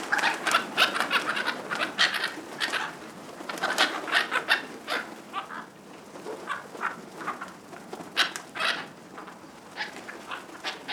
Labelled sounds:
Black-headed Gull (Chroicocephalus ridibundus)